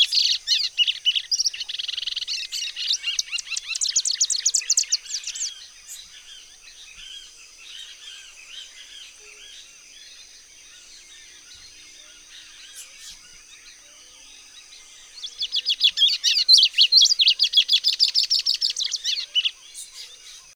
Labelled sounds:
Variable Seedeater (Sporophila corvina)
- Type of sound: song